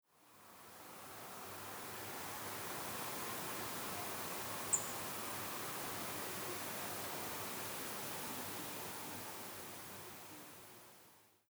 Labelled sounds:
Song Thrush (Turdus philomelos)
- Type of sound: call
- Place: Walheim, Baden-Württemberg, Germany
- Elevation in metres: 180
- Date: 2015-09-13 23:00
- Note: Night migration. Village